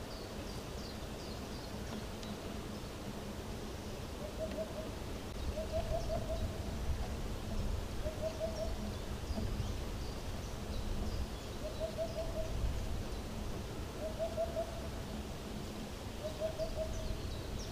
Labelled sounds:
Eurasian Hoopoe (Upupa epops)
- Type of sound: song